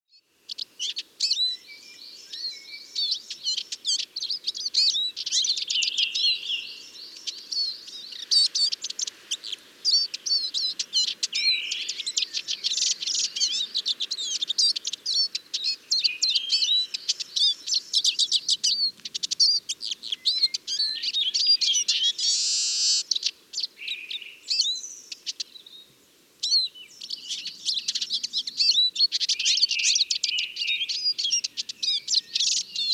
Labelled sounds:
Eurasian Siskin (Spinus spinus)
- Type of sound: song
- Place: Le Dévoluy, Hautes-Alpes, Provence-Alpes-Côte d'Azur, France
- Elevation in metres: 1000
- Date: 2011-05-17